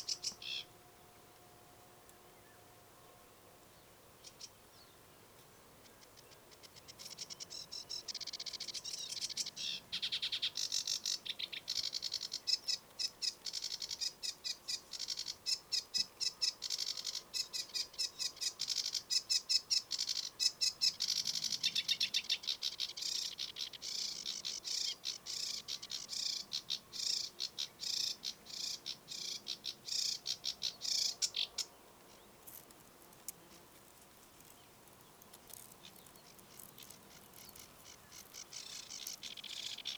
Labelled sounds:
Sedge Warbler (Acrocephalus schoenobaenus)